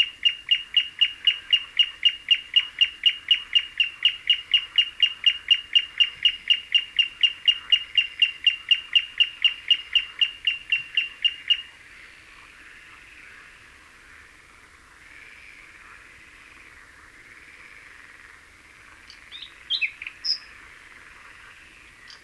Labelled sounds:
Common Nightingale (Luscinia megarhynchos)
- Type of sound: song